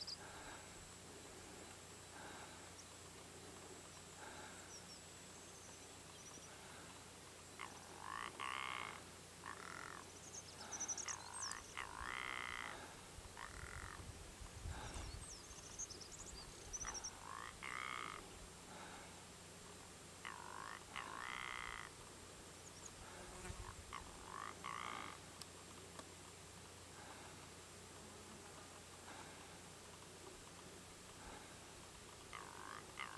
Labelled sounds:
Rock Ptarmigan (Lagopus muta)
- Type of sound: call